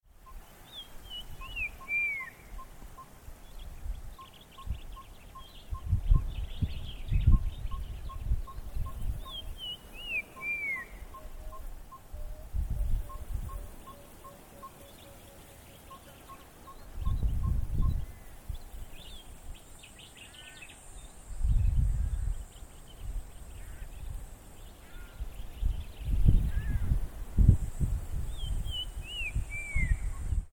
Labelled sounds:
Black-crowned Tchagra (Tchagra senegalus)
- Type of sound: song
- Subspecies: orientalis
- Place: Bilene, Gaza Province, Mozambique
- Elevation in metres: 1
- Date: 2009-03-15 10:30